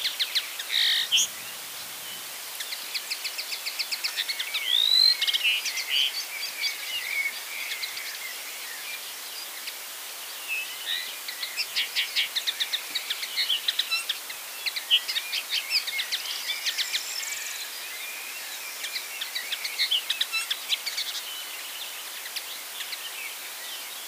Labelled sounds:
Common Linnet (Linaria cannabina)
- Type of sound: song